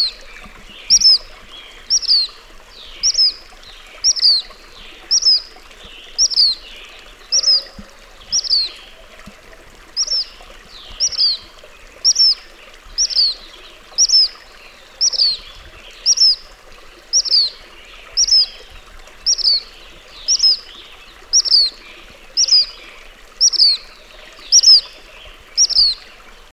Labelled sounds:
Black Phoebe (Sayornis nigricans)
- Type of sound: dawn song